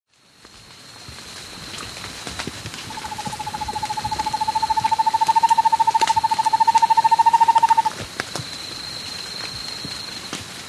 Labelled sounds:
Buff-fronted Owl (Aegolius harrisii)
- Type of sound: song
- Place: Azuay: upper Yunguilla Valley, Ecuador
- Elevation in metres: 1650
- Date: 2000-04-15 22:30
- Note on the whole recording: DVD cut7, same bird as DVD cuts 6 and 7